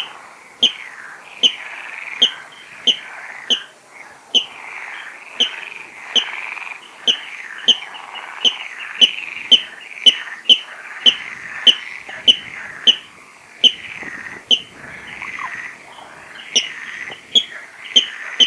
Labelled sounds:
Water Rail (Rallus aquaticus)
- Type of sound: song